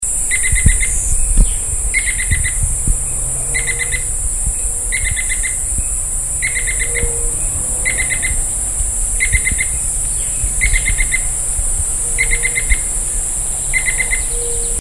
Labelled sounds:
Northern White-fringed Antwren (Formicivora intermedia)
- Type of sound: song
- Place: Parque Nacional Natural Macuira, Colombia
- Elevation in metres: 500
- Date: 2005-07-05 08:00